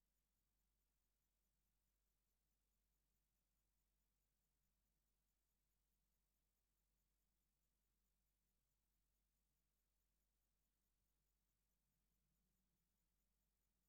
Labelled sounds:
Pholidoptera littoralis
- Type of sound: calling song